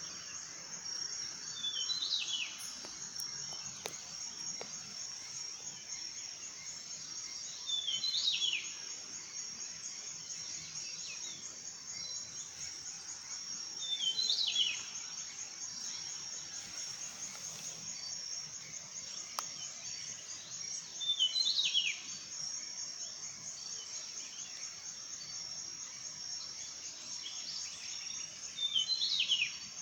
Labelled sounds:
Rufous-breasted Wren (Pheugopedius rutilus)
- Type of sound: song